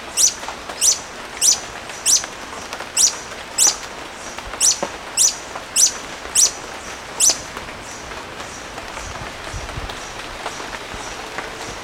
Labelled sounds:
Long-billed Hermit (Phaethornis longirostris)